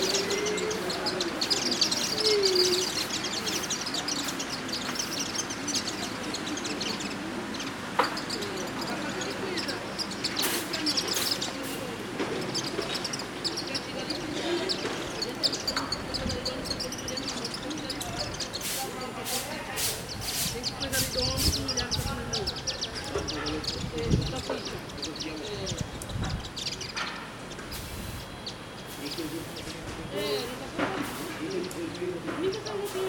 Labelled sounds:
Principe Speirops (Zosterops leucophaeus)
- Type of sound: call
- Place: Santo António, Pagué, Príncipe, Sao Tome
- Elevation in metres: 170
- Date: 2016-07-27 11:33